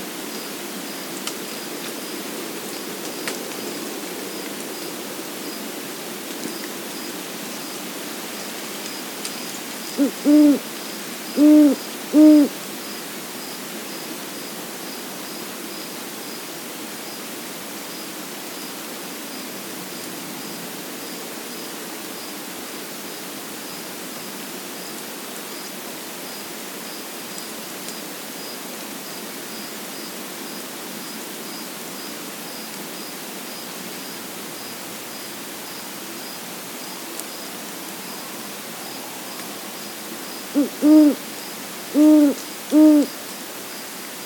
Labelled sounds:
Great Horned Owl (Bubo virginianus)
- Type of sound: song